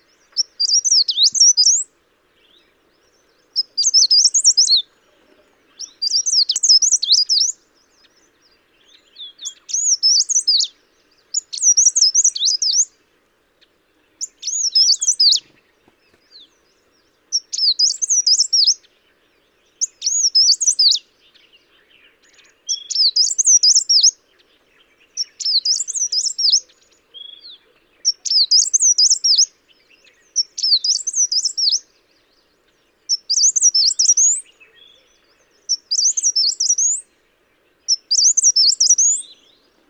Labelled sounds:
Grey-hooded Warbler (Phylloscopus xanthoschistos)
- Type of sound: song